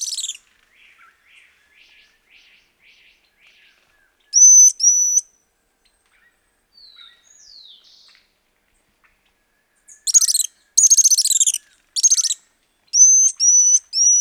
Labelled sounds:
Buff-banded Tyrannulet (Mecocerculus hellmayri)
- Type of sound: call, song
- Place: Corani Aqueduct Road, Cochabamba, Bolivia
- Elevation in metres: 2600
- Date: 2013-08-20 07:35
- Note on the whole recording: agitated calls and song in response to playback from a bird moving with a mixed species flock at the brushy margin of tall high-elevation yungas forest